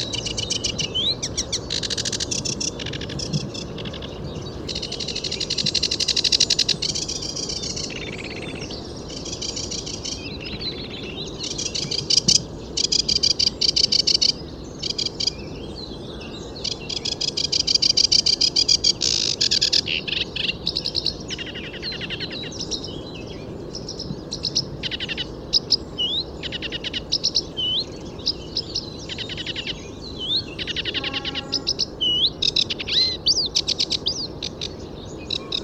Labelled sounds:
Sedge Warbler (Acrocephalus schoenobaenus)
- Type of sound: song